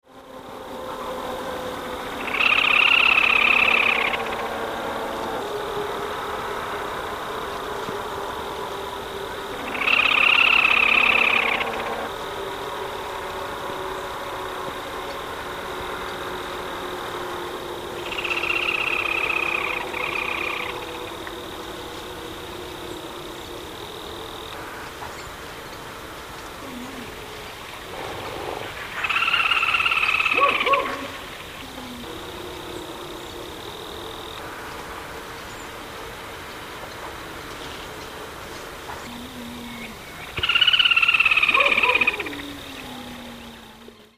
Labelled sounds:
Red-and-white Crake (Laterallus leucopyrrhus)
- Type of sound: song
- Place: Tibagi, Paraná, Brazil
- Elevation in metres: 1100
- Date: 2013-07-16 16:30